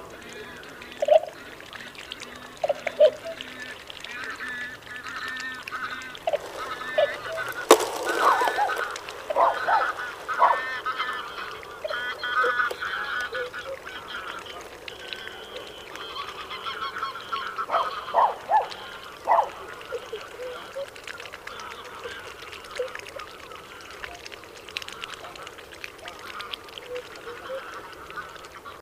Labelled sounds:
Tundra Swan (Cygnus columbianus)
- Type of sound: call